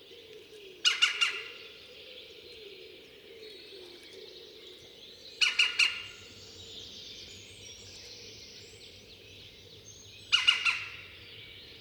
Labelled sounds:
European Green Woodpecker (Picus viridis)
- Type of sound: alarm call